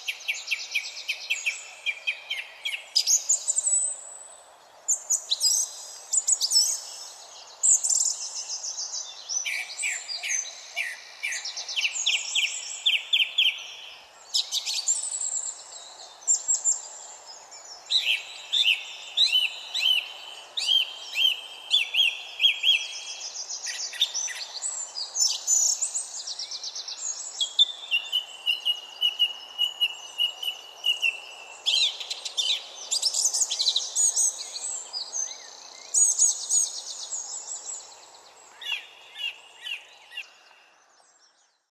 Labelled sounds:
Song Thrush (Turdus philomelos)
- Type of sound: song